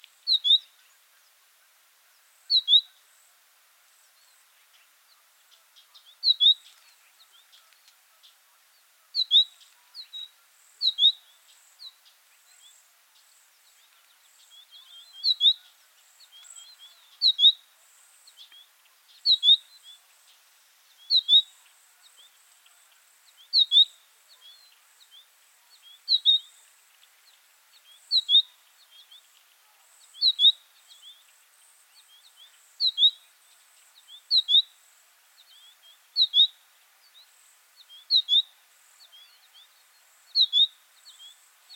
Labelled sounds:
American Goldfinch (Spinus tristis)
- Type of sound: call
- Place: Hayden, Routt County, Colorado, United States
- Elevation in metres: 2000
- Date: 2017-09-03 19:12